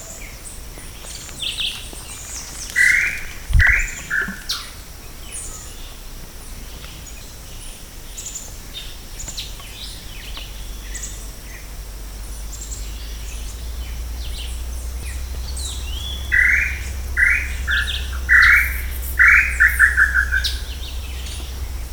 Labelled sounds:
Tataupa Tinamou (Crypturellus tataupa)
- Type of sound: song
- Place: Barragem do Rio São Bento, Siderópolis, Santa Catarina, Brazil
- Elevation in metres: 170
- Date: 2015-01-03 10:30
- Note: In submontane forest